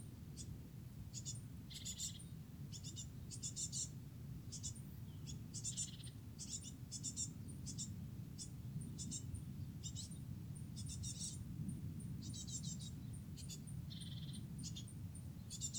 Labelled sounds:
Great Tit (Parus major)